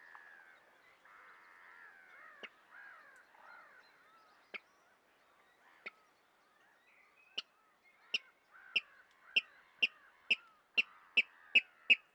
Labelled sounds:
Water Rail (Rallus aquaticus)
- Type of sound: song